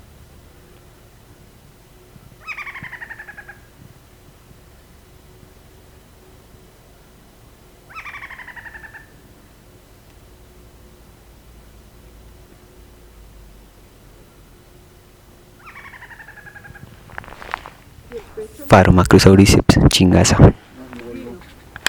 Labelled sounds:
Golden-headed Quetzal (Pharomachrus auriceps)